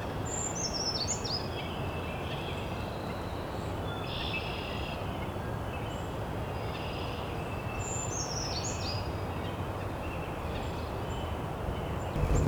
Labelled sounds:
Brown Creeper (Certhia americana)